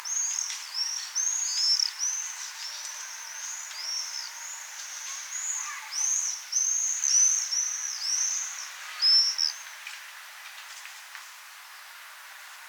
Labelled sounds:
Common Swift (Apus apus)
- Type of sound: flight call
- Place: Hesse (near Frankfurt am Main), Darmstadt, Hessen, Germany
- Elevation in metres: 120
- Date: 2017-07-08 21:00
- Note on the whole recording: Evening flight of ad. and young near breeding site